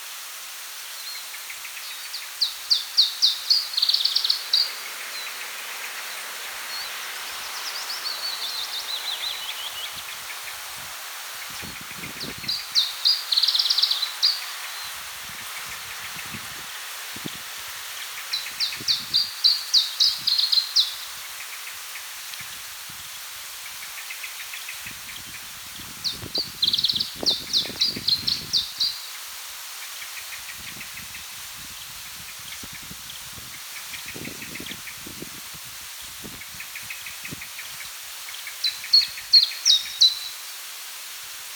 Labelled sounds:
Iberian Chiffchaff (Phylloscopus ibericus)
- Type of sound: song